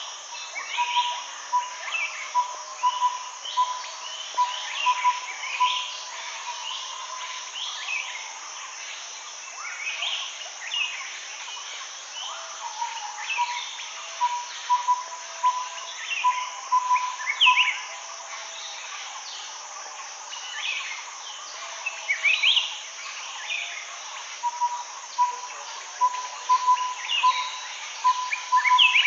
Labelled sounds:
Collared Owlet (Taenioptynx brodiei)
- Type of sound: song
- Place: Khao Yai, Nakhon Ratchasima, Thailand
- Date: 2020-01-08 09:46
- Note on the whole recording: Collared Owlet with Puff-throated Bulbul catch. Being mobbed by a whole bunch of species. Playback used, but the bird was already calling before playbackw was used